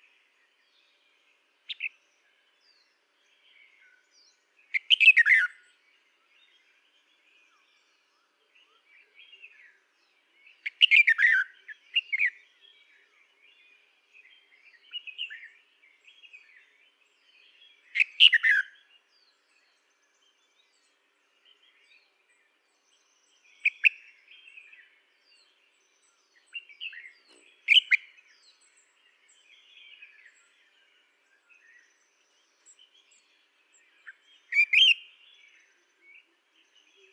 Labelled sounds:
Red-whiskered Bulbul (Pycnonotus jocosus)
- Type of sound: song